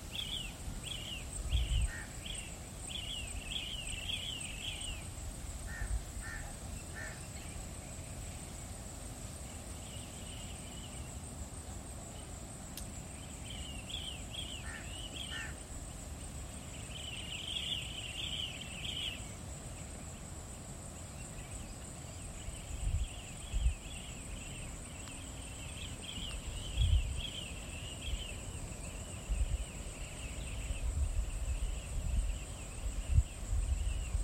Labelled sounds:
White-throated Bee-eater (Merops albicollis)